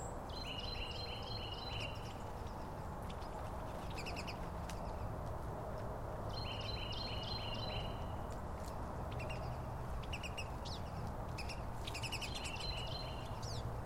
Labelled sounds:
Pine Siskin (Spinus pinus)